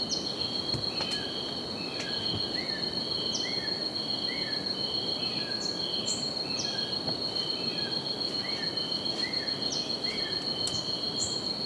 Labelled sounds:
Bronzy Inca (Coeligena coeligena)
- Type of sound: call